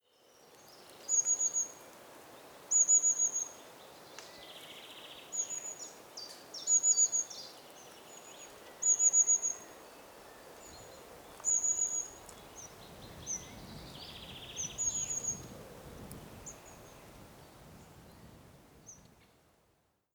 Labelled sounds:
Long-tailed Tit (Aegithalos caudatus)
- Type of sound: call
- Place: Naturpark Stromberg-Heuchelberg, Baden-Württemberg, Germany
- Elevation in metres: 380
- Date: 2017-05-05 16:25
- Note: Two Long-tailed Tits in tall deciduous trees, probably foraging. Gusts of wind. High-pass filter 400 Hz 12 dB